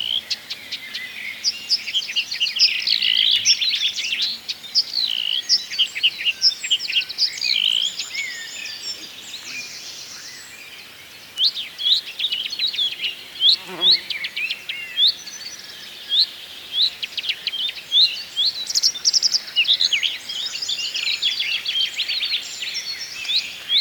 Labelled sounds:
Blyth's Reed Warbler (Acrocephalus dumetorum)
- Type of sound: song